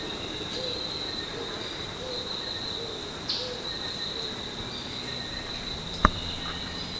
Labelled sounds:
Narina Trogon (Apaloderma narina)
- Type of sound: call, song
- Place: Kibale Forest National Park, Bunyoro, Uganda
- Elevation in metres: 1300
- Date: 2013-02-27 16:00